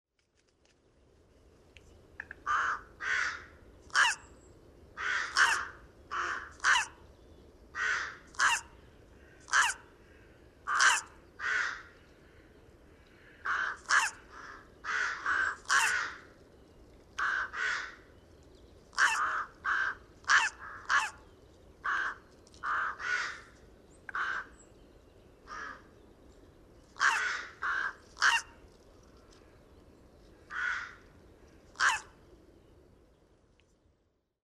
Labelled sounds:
Rook (Corvus frugilegus)
- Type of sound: call
- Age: adult
- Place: Grytskär, Skåne län, Sweden
- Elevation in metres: 10
- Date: 2021-03-17 11:00
- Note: Several individuals calling from tree tops at a breeding colony